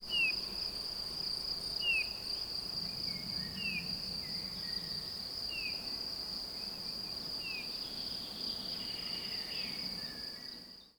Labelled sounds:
Eurasian Bullfinch (Pyrrhula pyrrhula)
- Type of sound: flight call
- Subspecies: europaea
- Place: Les Bessons, Lozère, Languedoc-Roussillon Midi-Pyrénées, France
- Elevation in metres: 1200
- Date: 2016-06-05 15:35